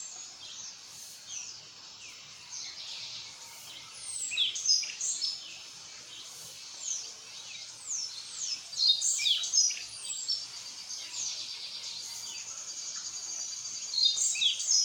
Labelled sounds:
Orange-billed Nightingale-Thrush (Catharus aurantiirostris)
- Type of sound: song